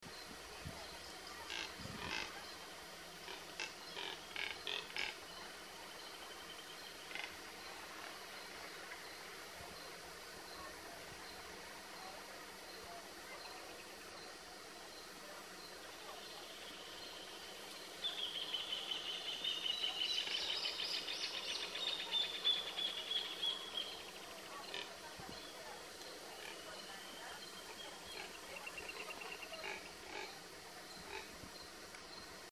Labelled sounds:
Neotropic Cormorant (Nannopterum brasilianum)
- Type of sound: call
- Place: Costa Azul, Canelones, Uruguay
- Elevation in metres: 00
- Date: 2007-12-29 21:05